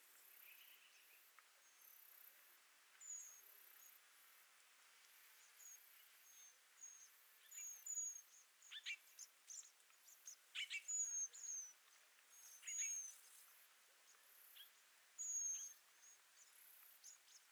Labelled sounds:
White-browed Tit-warbler (Leptopoecile sophiae)
- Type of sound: call